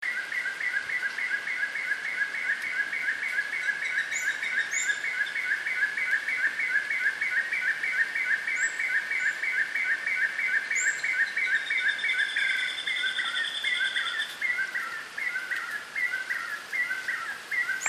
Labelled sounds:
Red-stained Woodpecker (Veniliornis affinis)
- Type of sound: song
- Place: Porto Estrela, Mato Grosso, Brazil
- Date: 2017-08-03 08:30